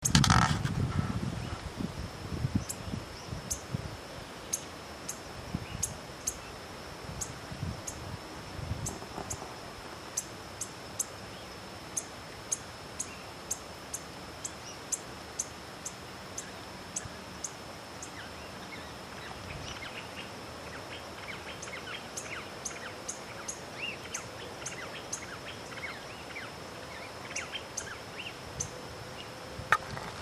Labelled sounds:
Shrike-like Tanager (Neothraupis fasciata)
- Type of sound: call
- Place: Reserva Biologica da Contagem, DF, Brazil
- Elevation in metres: 2100